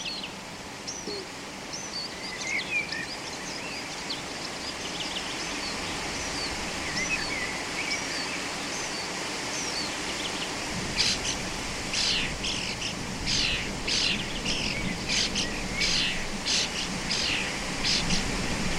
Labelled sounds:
Red-backed Shrike (Lanius collurio)
- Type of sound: imitation, song
- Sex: male
- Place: Trögden, Uppsala län, Sweden
- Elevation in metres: 10
- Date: 2019-05-27 11:54
- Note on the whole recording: Mimics is quick succession the similar sounding Sedge, Reed and Eastern Olivaceous Warbler (Acrocephalus schoenoebaenus, Acrocephalus scirpaceus, Iduna pallida) 03:52.7-04:22.0 and later Eastern Olivaceous and Reed Warbler 09:24.0-09:31.1. It seem it’s noticed the similarities we humans have difficulties with, but skilfully tells them apart! Iduna pallida is a species whose song it must then have picked up on migration, and there are few examples of this occurring. What the Starling-like call at 00:00 is, I’ve no idea. Any suggestion appreciated! Mimicry of Great Spotted Woodpecker (Dendrocopus major) 09:22.4-09:24.0 and Willow Warbler (Phylloscopus trochilus) 09:17.4-09:22.4